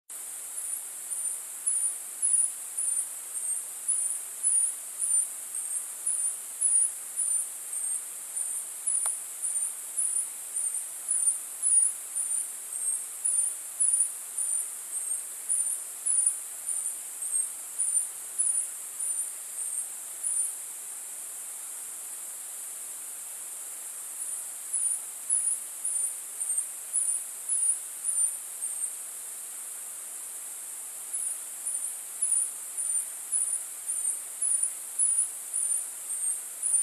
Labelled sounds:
Olive-striped Flycatcher (Mionectes olivaceus)
- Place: El Valle, Cocle Province, Panama
- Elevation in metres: 650
- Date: 2007-06-10 9:00